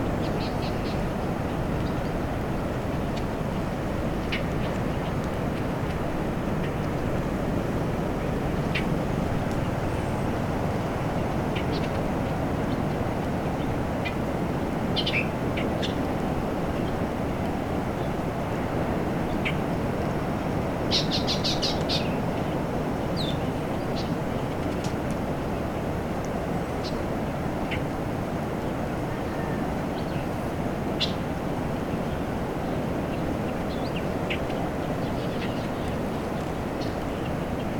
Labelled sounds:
Nauru Reed Warbler (Acrocephalus rehsei)
- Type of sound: song